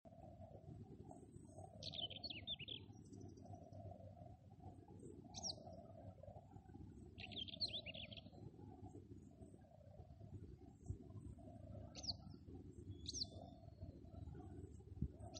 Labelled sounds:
Western Black-eared Wheatear (Oenanthe hispanica)
- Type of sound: song
- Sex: male
- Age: adult
- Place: Campo de Gibraltar (near Tarifa), Cádiz, Andalucía, Spain
- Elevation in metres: 260
- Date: 2020-04-29 08:30